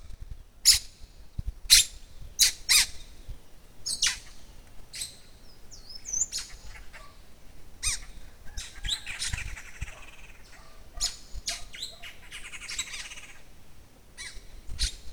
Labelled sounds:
Black-headed Saltator (Saltator atriceps)
- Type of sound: call, song
- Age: adult
- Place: Marcala, Marcala, La Paz Department, Honduras
- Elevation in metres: 1200
- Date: 2023-03-05 07:00